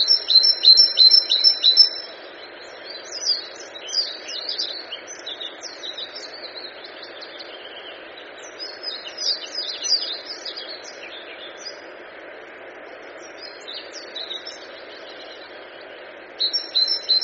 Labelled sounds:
European Pied Flycatcher (Ficedula hypoleuca)
- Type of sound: song